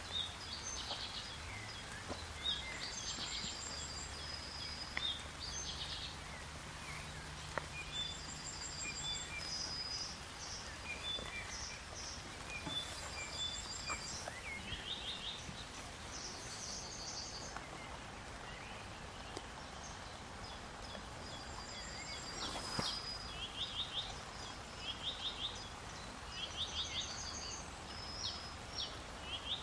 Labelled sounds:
Blyth's Reed Warbler (Acrocephalus dumetorum)
- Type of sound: song